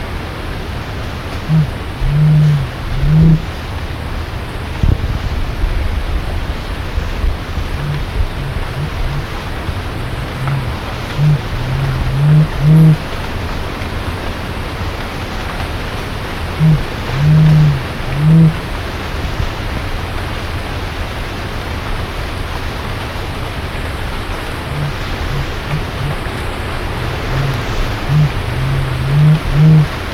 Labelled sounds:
Helmeted Curassow (Pauxi pauxi)
- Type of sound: song